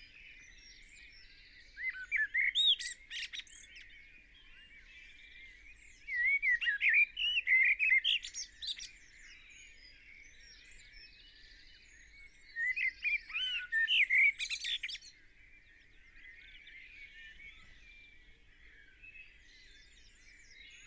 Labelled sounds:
Common Blackbird (Turdus merula)
- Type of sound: song